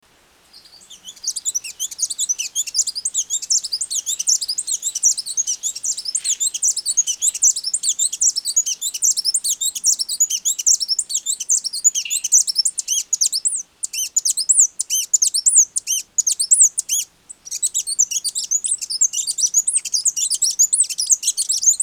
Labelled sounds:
Pearly-breasted Conebill (Conirostrum margaritae)
- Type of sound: song
- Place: Puerto Hamburgo, Riberalta, Beni, Bolivia
- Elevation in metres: 130
- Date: 2013-08-29 11:30
- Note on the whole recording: response to playback from the same pair as in XC146777